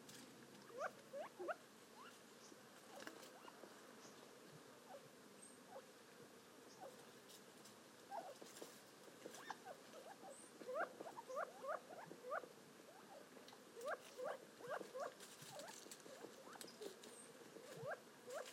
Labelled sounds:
Gambel's Quail (Callipepla gambelii)
- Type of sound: call